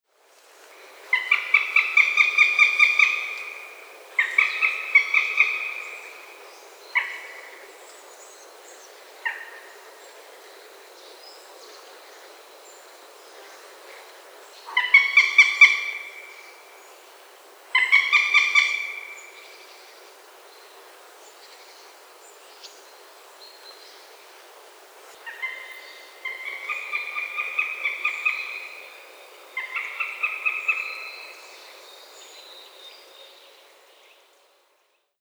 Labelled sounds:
Northern Goshawk (Accipiter gentilis)
- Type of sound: call
- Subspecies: gentilis
- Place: Naturpark Stromberg-Heuchelberg, Baden-Württemberg, Germany
- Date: 2014-09-29
- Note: Deciduous forest, old raptor (Goshawk?) nest close by